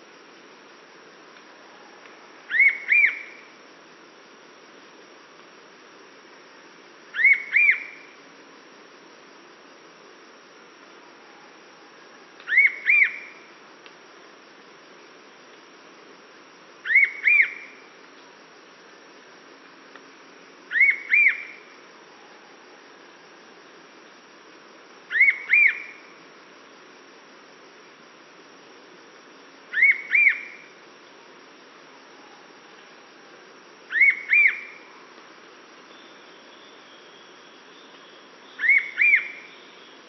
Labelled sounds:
Ornate Pitta (Pitta concinna)
- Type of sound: song